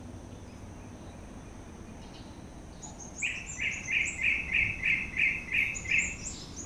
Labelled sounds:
Blue-throated Bee-eater (Merops viridis)
- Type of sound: flight call
- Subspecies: viridis
- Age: adult
- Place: Stapok area of Batu Kawa, Bahagian Kuching, Sarawak, Malaysia
- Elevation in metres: 20
- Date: 2019-07-14 06:38
- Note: A small flock of about 5 birds sometimes passes by the area, sometimes calling, sometimes silent or are just too far off